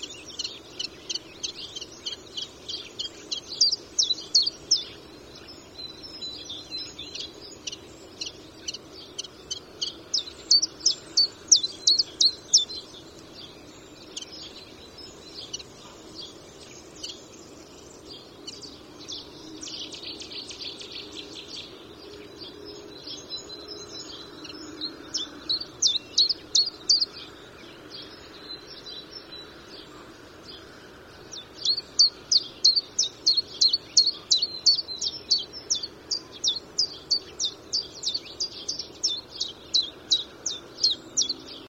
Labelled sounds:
Common Chiffchaff (Phylloscopus collybita)